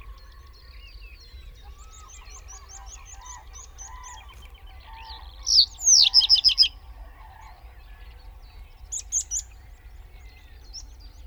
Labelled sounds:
Common Reed Bunting (Emberiza schoeniclus)
- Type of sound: song